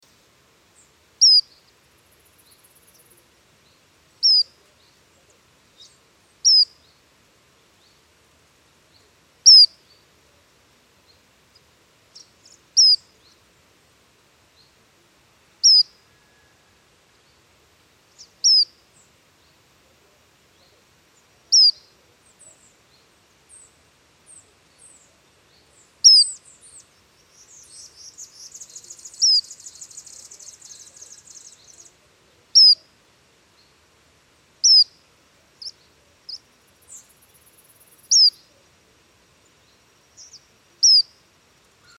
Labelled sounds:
Black Phoebe (Sayornis nigricans)
- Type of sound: call
- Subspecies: angustirostris
- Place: Tandayapa Valley, Pichincha, Ecuador
- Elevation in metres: 1700
- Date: 2010-09-05 10:00